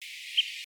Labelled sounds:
Kentish Plover (Charadrius alexandrinus)
- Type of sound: flight call, hatchling or nestling
- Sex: male
- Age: adult, nestling
- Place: La Brée-les-Bains, Charente-Maritime, Nouvelle-Aquitaine, France
- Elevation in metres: 0
- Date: 2021-03-07 10:00
- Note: Call when taking off